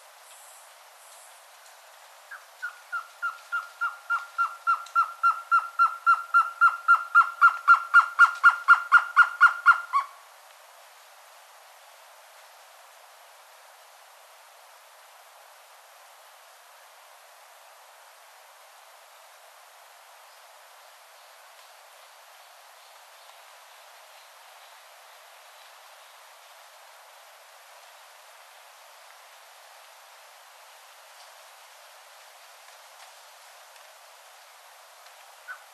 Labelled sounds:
Surucua Trogon (Trogon surrucura)
- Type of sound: song
- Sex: male
- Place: Reserva Ecológica de Guapi Açu (REGUA), RJ, Brazil
- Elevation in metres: 30
- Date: 2015-09-18 11:30